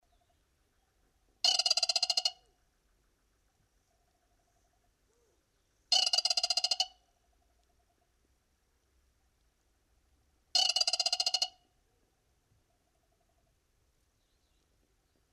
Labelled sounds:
Band-bellied Crake (Zapornia paykullii)
- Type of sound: song
- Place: Wu'erqihan, Yakeshi, Hulunbeier Shi, Neimenggu Zizhiqu, China
- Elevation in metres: 730
- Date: 2017-07-06 23:30
- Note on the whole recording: Unedited part of a lengthy recording. Bird standing under a dead c10 metre tall conifer on a 20 centimetre high mound on the edge of a marsh. Several others were vocalising in this same area - but they all only did so after dark